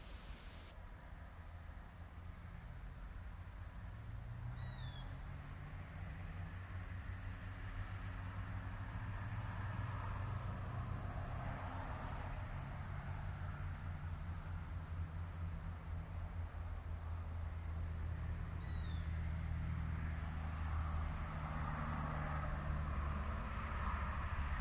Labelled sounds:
Long-eared Owl (Asio otus)
- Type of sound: begging call
- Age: juvenile
- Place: Terceira Island (near São Bento), Açores, Portugal
- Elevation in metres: 50
- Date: 2019-07-16 23:10